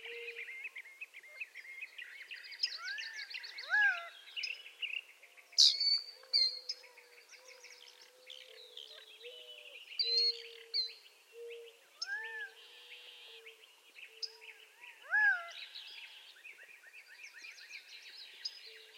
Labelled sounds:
Blue Grosbeak (Passerina caerulea)
- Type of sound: call